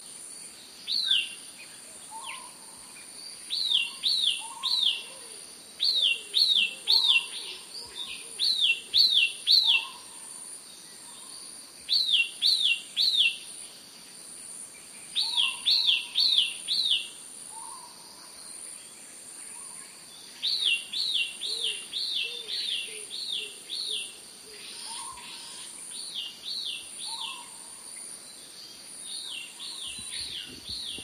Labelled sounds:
Broad-billed Flycatcher (Myiagra ruficollis)
- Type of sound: call
- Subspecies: ruficollis
- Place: Lake Welenas, Welalahu, Manufahi, East Timor
- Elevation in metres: 40
- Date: 2005-06-12 08:05